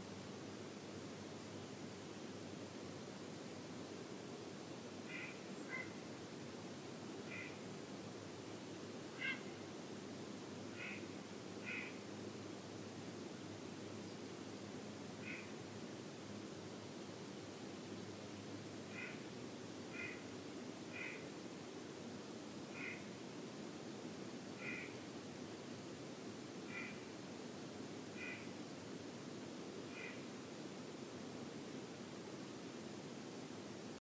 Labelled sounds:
Eurasian Jay (Garrulus glandarius)
- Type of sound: alarm call